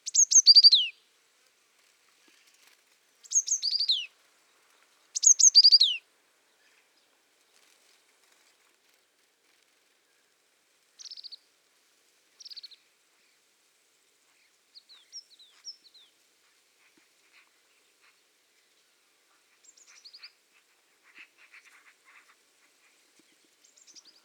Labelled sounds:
Azure Tit (Cyanistes cyanus)
- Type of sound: song
- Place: Ivolginsky District, Buryatiya Republits, Russian Federation
- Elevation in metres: 500
- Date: 2019-06-24 06:00